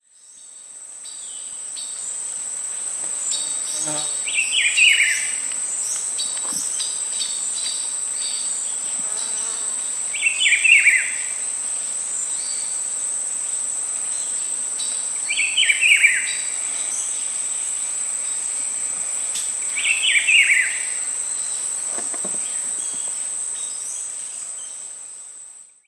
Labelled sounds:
Rufous-browed Peppershrike (Cyclarhis gujanensis)
- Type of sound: song
- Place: Montsinéry-Tonnegrande, Rivière des Cascades, French Guiana
- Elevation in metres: 10
- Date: 2019-10-13 17:30